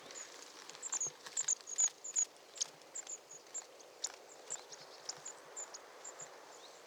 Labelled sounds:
Long-tailed Tit (Aegithalos caudatus)
- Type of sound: flight call
- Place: Moisson, Yvelines, Île-de-France, France
- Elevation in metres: 30
- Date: 2021-03-07 08:00